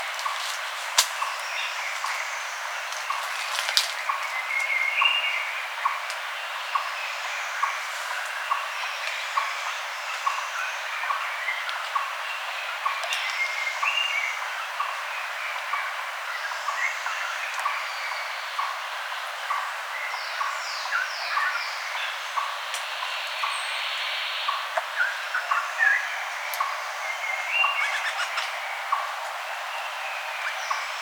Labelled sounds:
Green Barbet (Stactolaema olivacea)
- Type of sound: song
- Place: Vikongwa camp and general area, Ndundulu, Udzungwa Mts, Tanzania
- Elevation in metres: 1400
- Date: 2018-11-02 07:14